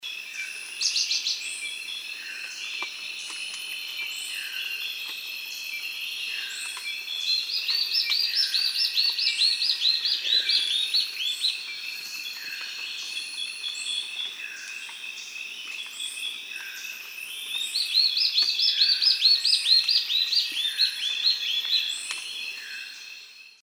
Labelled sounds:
Spot-backed Antbird (Hylophylax naevius)
- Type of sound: call, song
- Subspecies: inexpectatus
- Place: Reserva Extrativista Alto Juruá. Caipora, Brazil
- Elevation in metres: 230
- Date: 1999-09-19 06:00
- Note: Terra firme forest. Pair